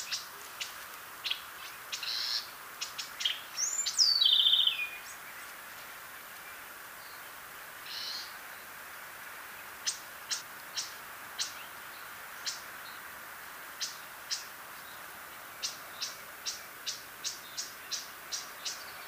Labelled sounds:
Bewick's Wren (Thryomanes bewickii)